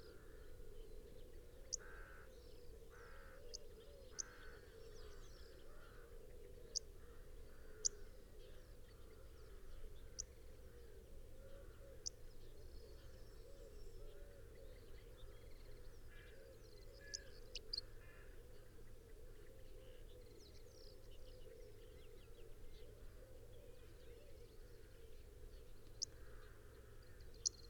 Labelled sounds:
Corn Bunting (Emberiza calandra)